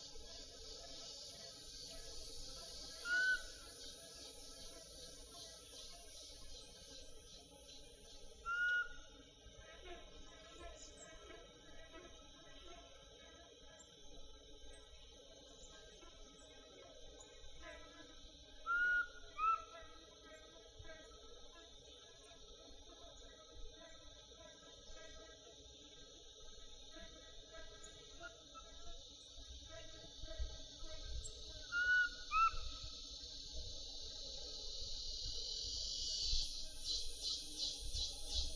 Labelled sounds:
Large-headed Flatbill (Ramphotrigon megacephalum)
- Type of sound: song